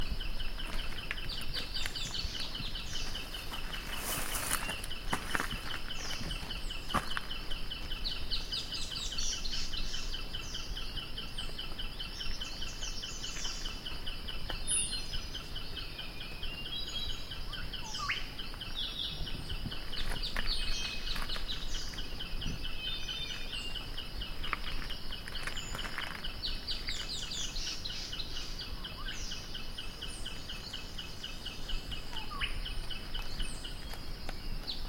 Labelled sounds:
El Oro Tapaculo (Scytalopus robbinsi)
- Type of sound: song
- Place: Corona de Oro Road, Molleturo, Cuenca, Azuay, Ecuador
- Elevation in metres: 1100
- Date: 2020-02-13 07:41